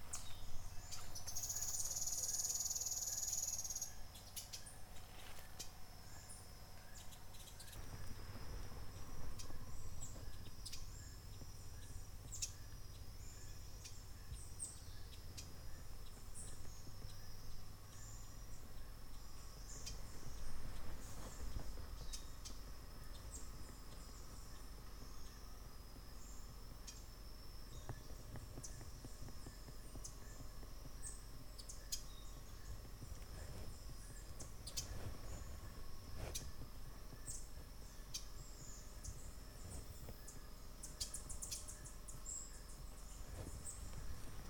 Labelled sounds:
Golden-hooded Tanager (Stilpnia larvata)
- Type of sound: call